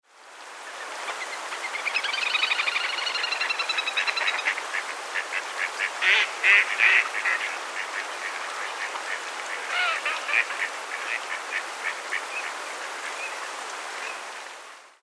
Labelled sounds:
Little Grebe (Tachybaptus ruficollis)
- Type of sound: call
- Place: Miradoiro Lagoa de Vixán, Aguiño, Ribeira, Galicia, Spain
- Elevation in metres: 0
- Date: 2021-12-31 17:00
- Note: HPF 1000 Hz